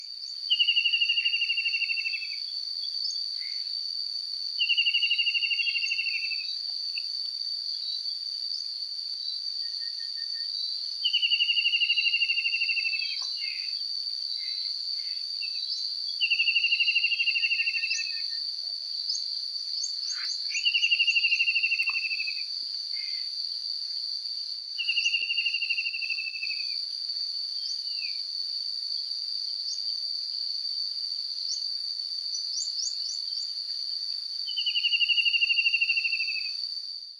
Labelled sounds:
White-throated Kingfisher (Halcyon smyrnensis)
- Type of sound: song
- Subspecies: perpulchra
- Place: Vang Nam Phueng, Vientiane Prefecture, Laos
- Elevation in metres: 220
- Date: 2020-06-06 07:45